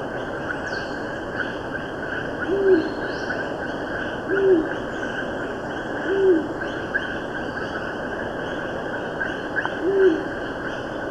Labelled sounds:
Yellow-breasted Fruit Dove (Ptilinopus occipitalis)
- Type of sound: call